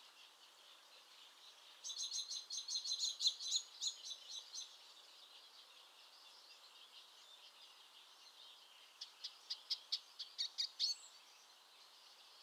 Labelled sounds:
Western Olivaceous Warbler (Iduna opaca)
- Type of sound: song